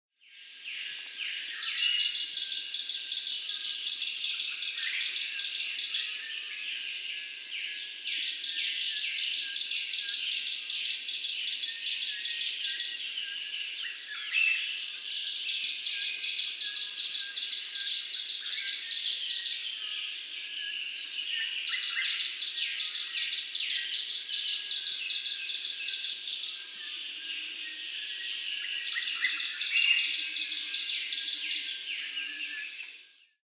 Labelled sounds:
Chapin's Apalis (Apalis chapini)
- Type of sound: song
- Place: Manyenjere forest, Nyika NP, Zambia
- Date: 2017-12-10 05:00